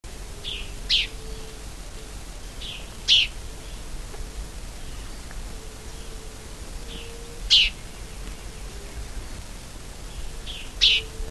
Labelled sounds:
Southern Yellowthroat (Geothlypis velata)
- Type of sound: call
- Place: Aguará Ñu, Canindeyú, Paraguay
- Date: 1997-11-08